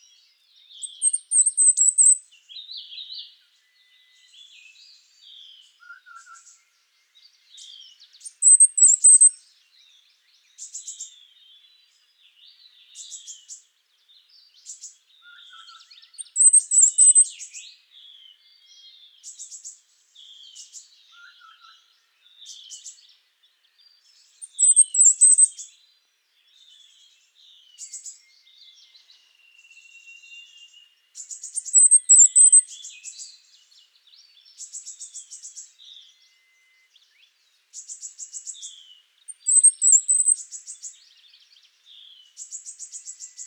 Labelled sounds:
Chestnut-crowned Warbler (Phylloscopus castaniceps)
- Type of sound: song